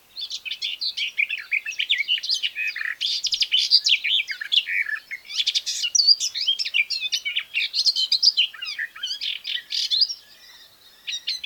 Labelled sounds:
Garden Warbler (Sylvia borin)
- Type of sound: song